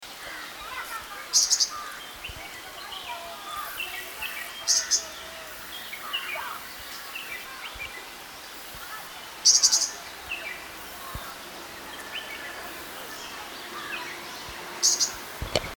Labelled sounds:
Black-and-orange Flycatcher (Ficedula nigrorufa)
- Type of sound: call
- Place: Ooty, Tamil Nadu, India
- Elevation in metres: 2250
- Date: 2010-01-20